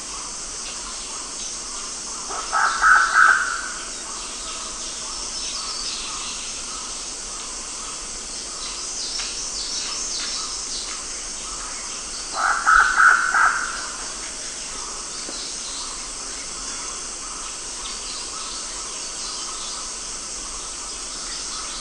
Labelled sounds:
Grey Peacock-Pheasant (Polyplectron bicalcaratum)
- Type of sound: call